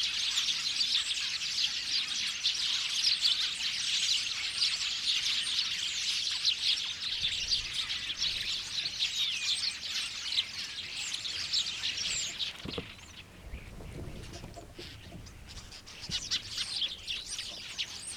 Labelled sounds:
Eurasian Tree Sparrow (Passer montanus)